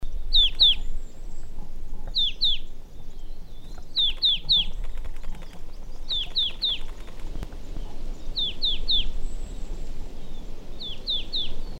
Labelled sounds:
Green Shrike-babbler (Pteruthius xanthochlorus)
- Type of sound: call
- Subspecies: xanthochlorus
- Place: Eaglenest Wildlife Sanctuary, Arunachal Pradesh, India
- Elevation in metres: 2600
- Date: 2011-04-22 11:20